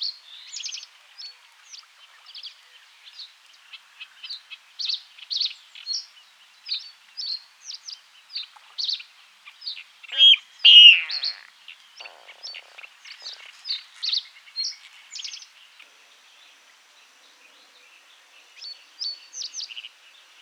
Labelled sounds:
Water Rail (Rallus aquaticus)